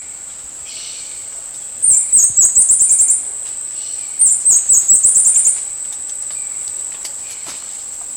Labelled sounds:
Reddish Hermit (Phaethornis ruber)
- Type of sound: song
- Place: Junglaven area, Amazonas, Venezuela
- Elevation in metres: 100
- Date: 1993-11-01
- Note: ID certainty 100%. (Archiv. tape 5 side B track 12 seq. A)